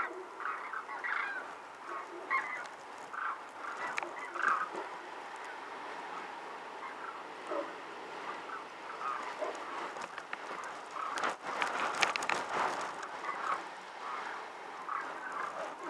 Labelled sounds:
Demoiselle Crane (Grus virgo)
- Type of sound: nocturnal flight call